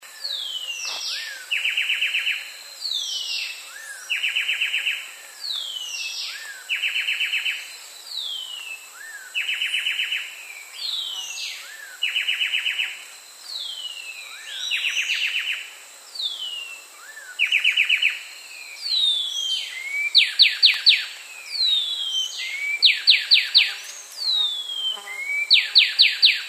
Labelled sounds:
Coraya Wren (Pheugopedius coraya)
- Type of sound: song
- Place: Zuid-Para, Para, Suriname
- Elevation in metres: 20
- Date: 2017-11-10 14:10